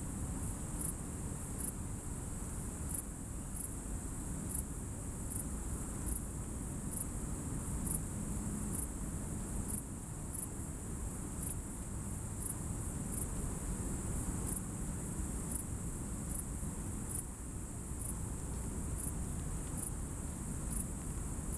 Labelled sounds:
Dark Bush-cricket (Pholidoptera griseoaptera)
- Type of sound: calling song